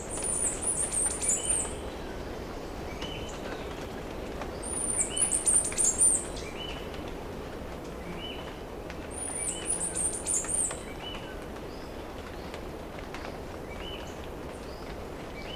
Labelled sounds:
Chestnut-capped Brushfinch (Arremon brunneinucha)